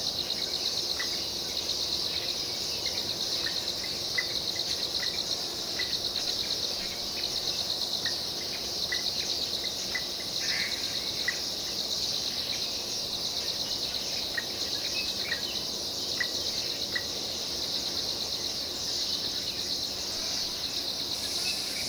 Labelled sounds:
Taiwan Bamboo Partridge (Bambusicola sonorivox)
- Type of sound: call
- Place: Shanshang District, Tainan City, Taiwan
- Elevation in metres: 40
- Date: 2020-10-02 7:08